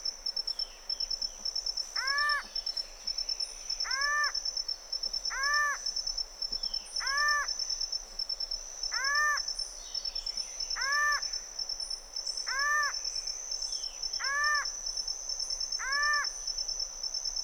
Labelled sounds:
Variable Antshrike (Thamnophilus caerulescens)
- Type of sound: call
- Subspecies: cearensis
- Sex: male
- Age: adult
- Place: Lagoa dos Gatos, Pernambuco, Brazil
- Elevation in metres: 550
- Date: 2023-11-19 09:44